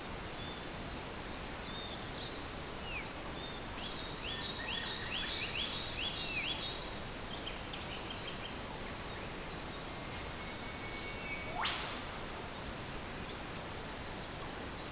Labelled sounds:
Satin Flycatcher (Myiagra cyanoleuca)
- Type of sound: song
- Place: Gympie National Park, Queensland, Australia
- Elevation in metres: 190
- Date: 2015-09-22 05:47
- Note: Spotted Gum Habitat. Song - 1 phrase containing 6 to 7 syllables. each syllable containing 2 elements. The first element increases from 2.4 kHz to 3.5 kHz. the second element decreases from 4.3 kHz to 3.6 kHz. The phrase continues for about 3s